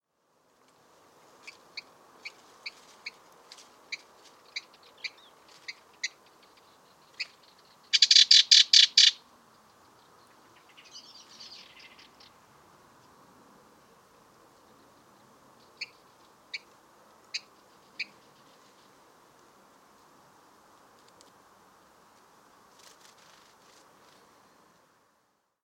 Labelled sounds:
Sardinian Warbler (Curruca melanocephala)
- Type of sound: call
- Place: El Garraf (near Sitges), Barcelona, Catalunya, Spain
- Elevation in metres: 340
- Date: 2020-01-03 17:00